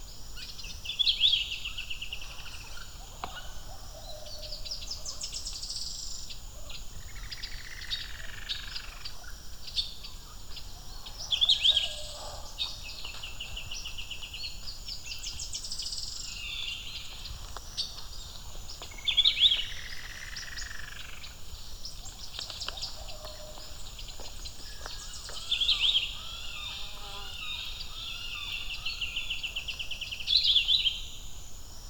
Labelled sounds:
Buff-cheeked Greenlet (Pachysylvia muscicapina)
- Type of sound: song